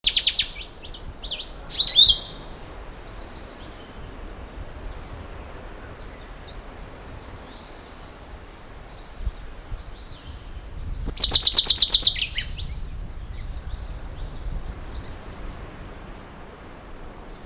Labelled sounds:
Principe Seedeater (Crithagra rufobrunnea)
- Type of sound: song
- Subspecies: thomensis
- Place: Mionga lodge, (just south of São João dos Angolares), Sao Tome
- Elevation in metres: 10
- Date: 2016-08-15 07:00